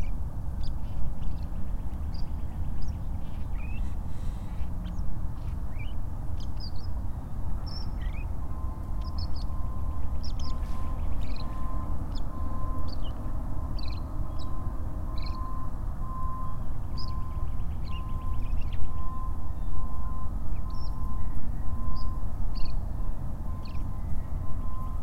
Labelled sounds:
Northern Shrike (Lanius borealis)
- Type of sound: call